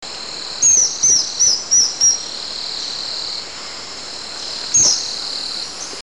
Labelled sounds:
White-eyed Stipplethroat (Epinecrophylla leucophthalma)
- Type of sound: call, song
- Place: Rio Azul - RC Amarakaeri (Madre de Dios), Peru
- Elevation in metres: 400
- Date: 2008-05-09 09:00
- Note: Female calling her partner